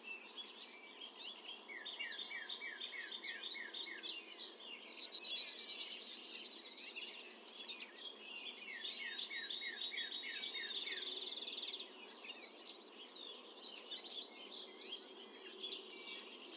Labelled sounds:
Prairie Warbler (Setophaga discolor)
- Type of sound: song